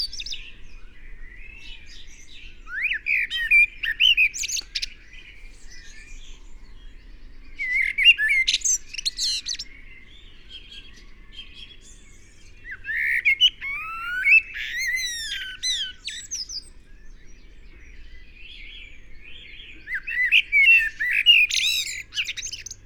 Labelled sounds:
Common Blackbird (Turdus merula)
- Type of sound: song
- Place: Ryedale District (near Helperthorpe), North Yorkshire, England, United Kingdom
- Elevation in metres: 80
- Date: 2014-04-08 05:49